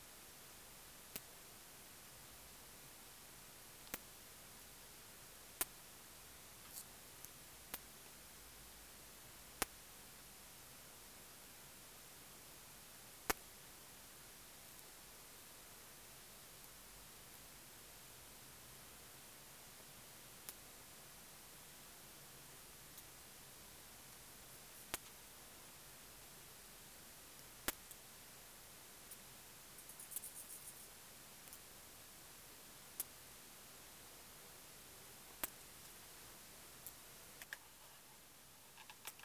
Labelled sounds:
Speckled Bush-cricket (Leptophyes punctatissima)
- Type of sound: calling song